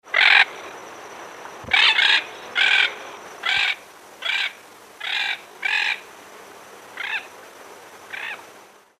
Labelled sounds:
Monk Parakeet (Myiopsitta monachus)
- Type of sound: call
- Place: Otamendi, Campana, Buenos Aires, Argentina
- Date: 2001-11-21